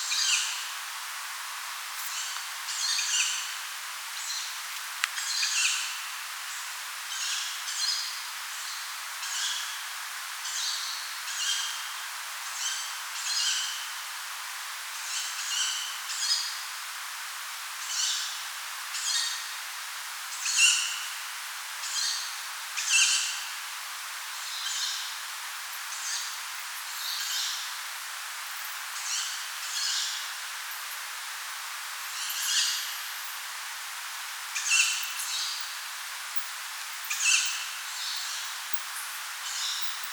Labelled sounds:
Tawny Owl (Strix aluco)
- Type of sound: begging call